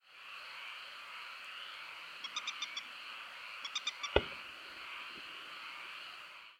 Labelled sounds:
Common Moorhen (Gallinula chloropus)
- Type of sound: nocturnal flight call
- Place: Marais de Remoules (Camargue), Arles, Bouches-du-Rhone, France
- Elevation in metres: 0
- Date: 2020-06-01 02:00